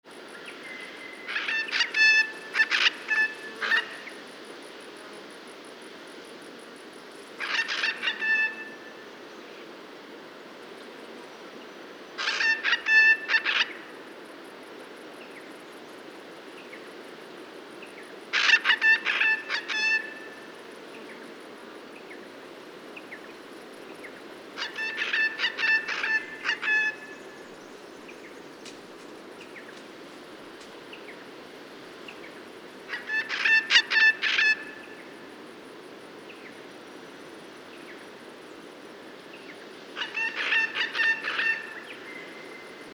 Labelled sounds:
Black Currawong (Strepera fuliginosa)
- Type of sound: call
- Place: Mountain Valley, Winterbrook Falls Forest Reserve, Tas, Australia
- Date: 2012-01-06 14:25